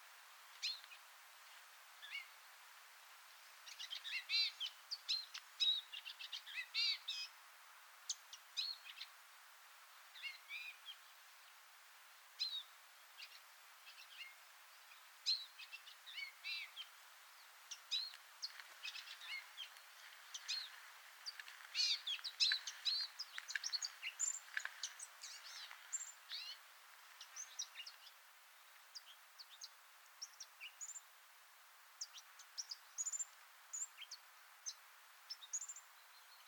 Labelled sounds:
Blue-grey Gnatcatcher (Polioptila caerulea)
- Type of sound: song